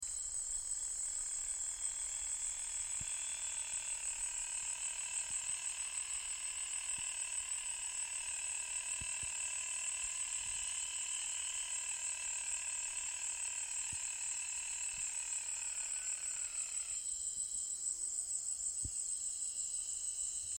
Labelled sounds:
Cinnamon-rumped Foliage-gleaner (Philydor pyrrhodes)
- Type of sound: song
- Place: San Lorenzo, Loreto, Peru
- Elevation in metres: 160
- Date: 2013-06-19
- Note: song recorded in late afternoon at the edge of terra firme / flooded forest, after playback of its own song